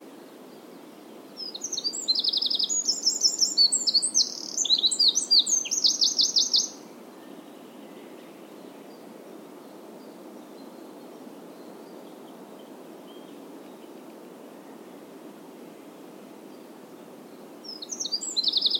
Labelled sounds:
Eurasian Wren (Troglodytes troglodytes)
- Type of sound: song
- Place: Siebentischwald, Augsburg, Bavarian Swabia, Bavaria, Germany
- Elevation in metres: 500
- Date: 2014-05-26 06:00